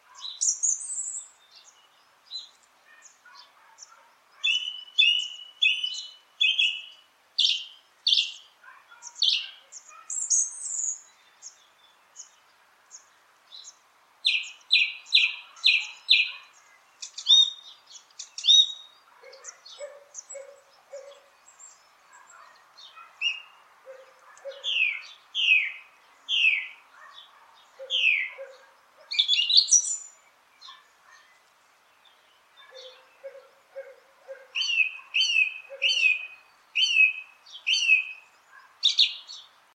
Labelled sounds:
Song Thrush (Turdus philomelos)
- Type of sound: song